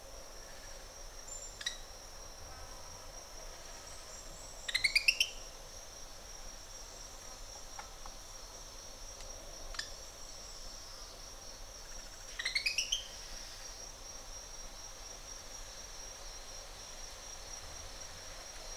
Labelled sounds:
Buff-breasted Tody-Tyrant (Hemitriccus mirandae)
- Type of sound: song
- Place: Lagoa dos Gatos, Pernambuco, Brazil
- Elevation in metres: 550
- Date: 2023-11-22 08:31